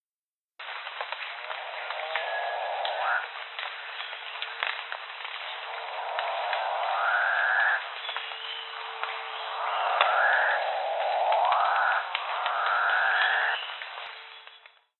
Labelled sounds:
Capuchinbird (Perissocephalus tricolor)
- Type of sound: call
- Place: BDFFP, Amazonas state, Brazil
- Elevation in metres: 110